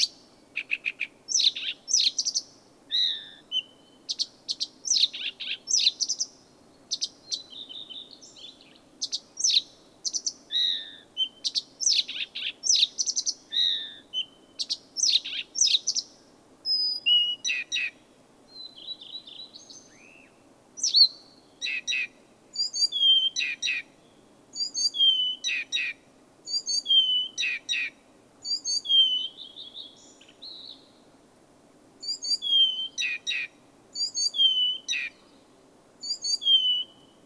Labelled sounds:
Blyth's Reed Warbler (Acrocephalus dumetorum)